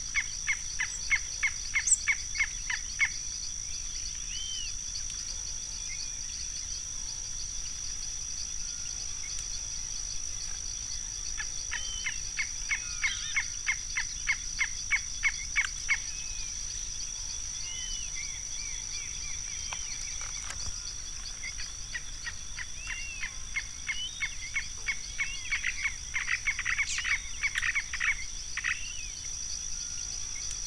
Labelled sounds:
Southern White-fringed Antwren (Formicivora grisea)